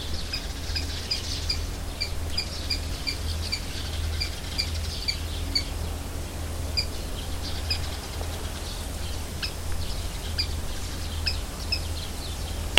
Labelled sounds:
Brown-cheeked Rail (Rallus indicus)
- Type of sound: call
- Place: Suncheon, Jeollanam-do, South Korea
- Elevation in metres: 0
- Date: 2019-10-22 09:00
- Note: No modification. The bird was calling from low down in the reeds